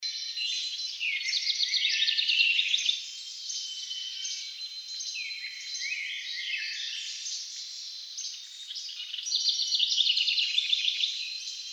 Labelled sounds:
House Wren (Troglodytes aedon)
- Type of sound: song
- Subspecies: parkmanii
- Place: Beatton Provincial Park, British Columbia, Canada
- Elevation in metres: 700
- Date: 2014-06-18 03:34
- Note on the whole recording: ID presumed; somewhat uncommon in this region (the only one I had)